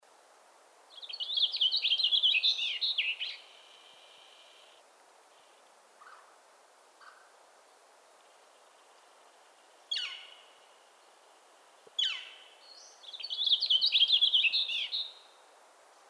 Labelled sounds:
Cassin's Finch (Haemorhous cassinii)
- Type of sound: song
- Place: Observatorio area, Sierra San Pedro Martir, Baja California, Mexico
- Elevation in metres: 2500
- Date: 2006-05-10 09:15